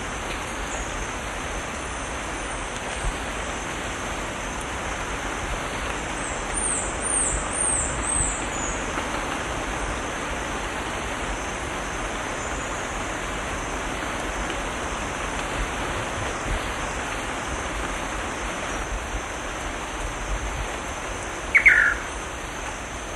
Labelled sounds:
Blue-backed Manakin (Chiroxiphia pareola)
- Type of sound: song